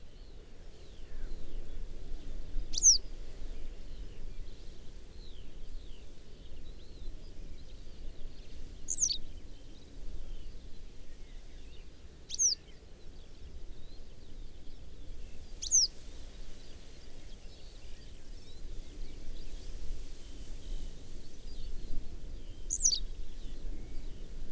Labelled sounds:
Western Yellow Wagtail (Motacilla flava)
- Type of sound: call, flight call
- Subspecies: flavissima
- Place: Ryedale District (near West Lutton), North Yorkshire, England, United Kingdom
- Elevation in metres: 100
- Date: 2022-06-09 06:45